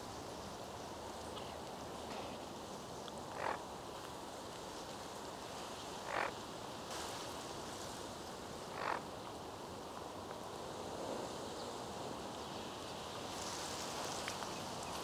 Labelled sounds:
Eurasian Wigeon (Mareca penelope)
- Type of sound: call